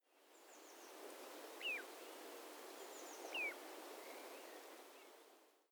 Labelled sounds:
Little Ringed Plover (Charadrius dubius)
- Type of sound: call
- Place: Gmina Wyry (near Wyry), Powiat mikołowski, śląskie, Poland
- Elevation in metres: 260
- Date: 2020-05-07 18:13